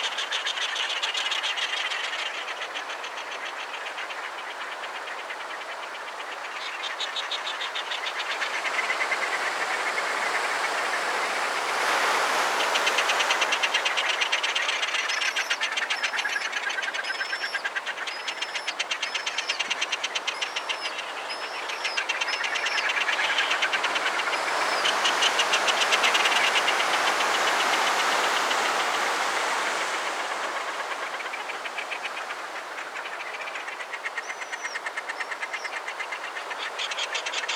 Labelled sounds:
Inca Tern (Larosterna inca)
- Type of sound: song